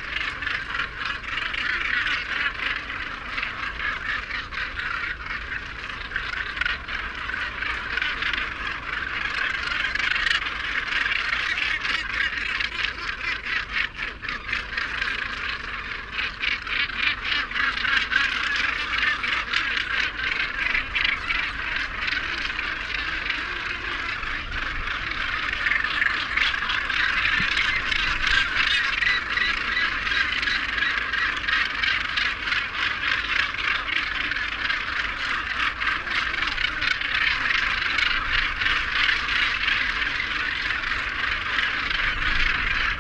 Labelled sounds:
Northern Gannet (Morus bassanus)